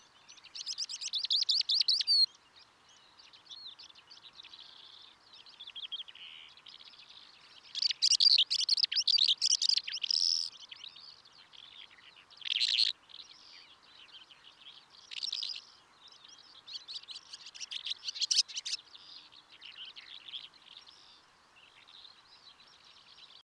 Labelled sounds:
Calandra Lark (Melanocorypha calandra)
- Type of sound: song